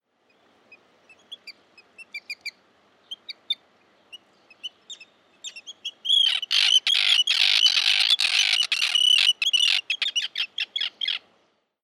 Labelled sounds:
Arctic Tern (Sterna paradisaea)
- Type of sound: call
- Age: adult
- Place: Umeå stad, Västerbottens län, Sweden
- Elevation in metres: 10
- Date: 2020-07-25 14:30
- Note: Two adults perched with juvenile on stone in water. Reacting to overflying conspecifics